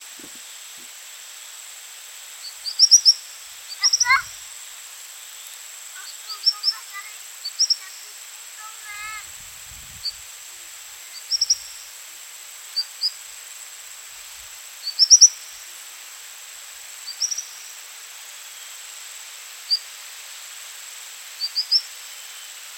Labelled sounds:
Tropical Kingbird (Tyrannus melancholicus)
- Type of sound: call
- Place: Montsinéry-Tonnegrande, Rivière des Cascades, French Guiana
- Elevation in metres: 10
- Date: 2018-05-20 18:00